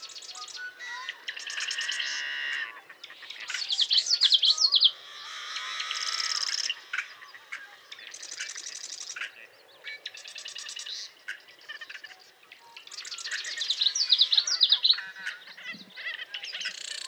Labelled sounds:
Common Yellowthroat (Geothlypis trichas)
- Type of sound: song